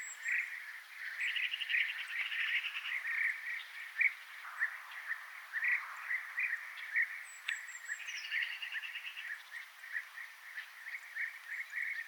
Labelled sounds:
European Bee-eater (Merops apiaster)
- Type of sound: flight call